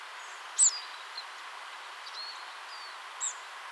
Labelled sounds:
Olive-backed Pipit (Anthus hodgsoni)
- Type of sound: call
- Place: Baikal Ringing Station, Tankhoy, Irkutsk, Russian Federation
- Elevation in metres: 440
- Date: 2018-05-17 06:06